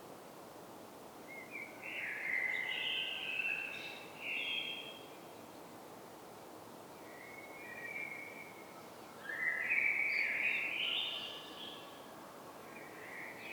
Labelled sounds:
Common Blackbird (Turdus merula)
- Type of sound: song